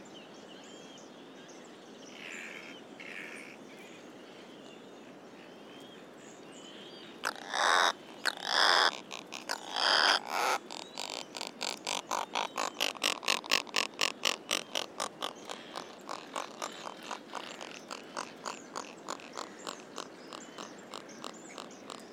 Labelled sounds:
Brown Noddy (Anous stolidus)
- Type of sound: call